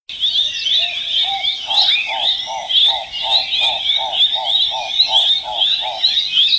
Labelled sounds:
Livingstone's Turaco (Tauraco livingstonii)
- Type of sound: song
- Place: Chervemba-area_unspecified_meters, Ndundulu Forest, Udzungwa Mts, Tanzania
- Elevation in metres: 2130
- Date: 1991-12-05 05:41